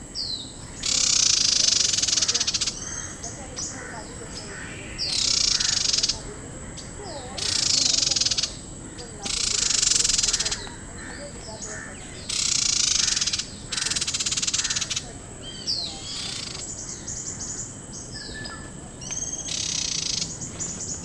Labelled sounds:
Common Iora (Aegithina tiphia)
- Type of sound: call
- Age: adult
- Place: Sungei Buloh Wetland Reseerve, Singapore
- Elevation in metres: 0
- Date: 2021-09-17 09:20